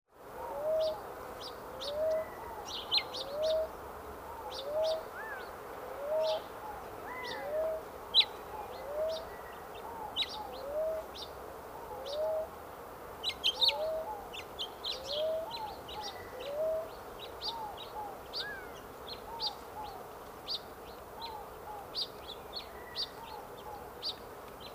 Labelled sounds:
Common Ground Dove (Columbina passerina)
- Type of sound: song
- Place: Salton Sea NWR headquarters, California, United States
- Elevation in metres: -70
- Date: 2015-04-17 13:19